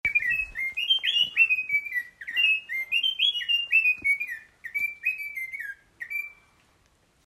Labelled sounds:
Munchique Wood Wren (Henicorhina negreti)
- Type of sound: song
- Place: Pueblo Rico, Risaralda, Colombia
- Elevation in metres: 2400
- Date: 2022-12-19 07:00